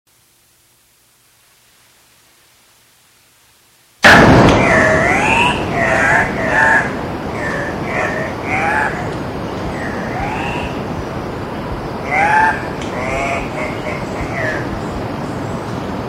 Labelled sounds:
Andean Cock-of-the-rock (Rupicola peruvianus)
- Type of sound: calling at lek
- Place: Cock-of-the-Rock Lodge, San Pedro, Pilcopata Road, Dpto. Cusco, Peru
- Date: 2008-02-16 05:48